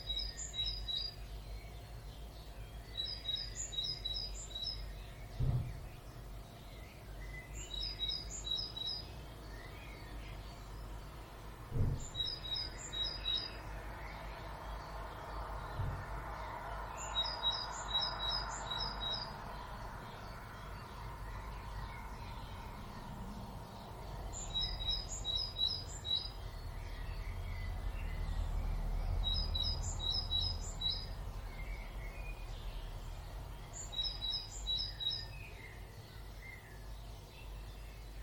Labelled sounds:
Great Tit (Parus major)